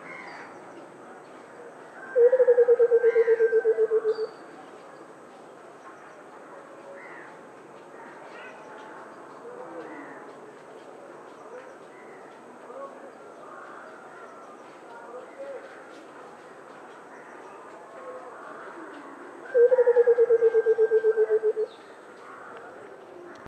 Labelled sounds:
White-browed Coucal (Centropus superciliosus)
- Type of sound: song